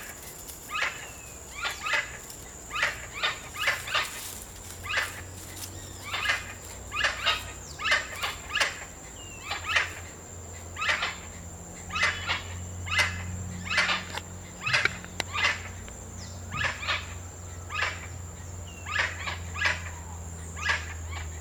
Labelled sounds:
Colombian Chachalaca (Ortalis columbiana)
- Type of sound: call